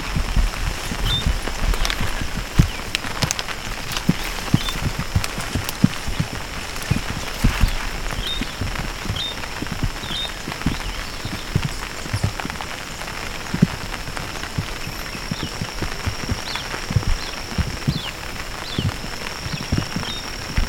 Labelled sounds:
Forbes's Mannikin (Lonchura forbesi)
- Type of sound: song